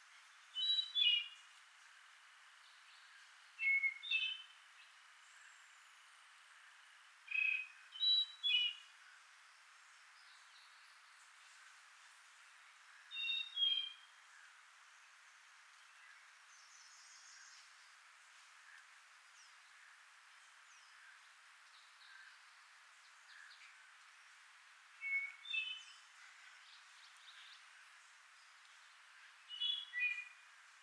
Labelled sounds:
Speckled Nightingale-Thrush (Catharus maculatus)
- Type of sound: song